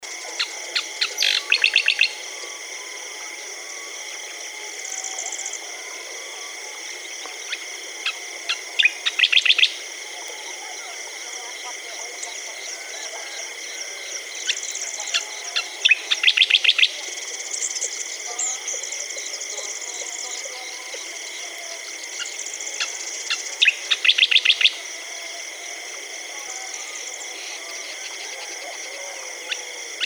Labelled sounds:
Striated Grassbird (Megalurus palustris)
- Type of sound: song
- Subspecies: toklao
- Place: Phnom Krom Marsh, nr Siem Reap, Cambodia
- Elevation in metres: 10
- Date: 2013-03-13 07:00